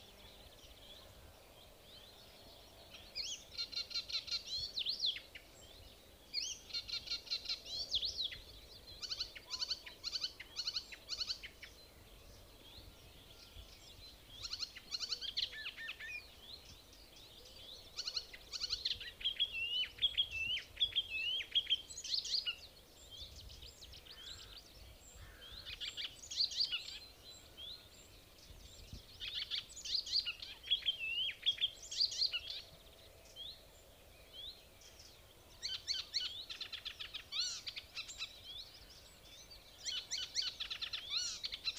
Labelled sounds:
Icterine Warbler (Hippolais icterina)
- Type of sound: song